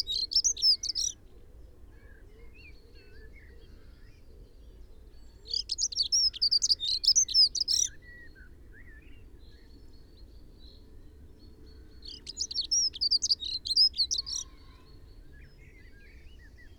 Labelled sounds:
Dunnock (Prunella modularis)
- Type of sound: song